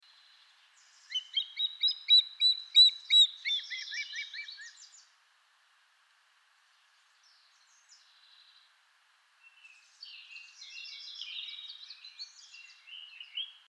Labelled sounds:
Common Black Hawk (Buteogallus anthracinus)
- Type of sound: call
- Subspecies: anthracinus
- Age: adult
- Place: Upper Eagle Creek, Greenlee County, Arizona, United States
- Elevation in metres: 1700
- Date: 2020-05-27 09:35
- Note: one call from an adult in flight; different from recorded earlier